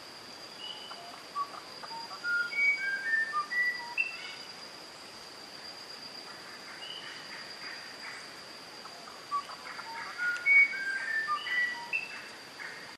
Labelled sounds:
Musician Wren (Cyphorhinus arada)
- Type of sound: song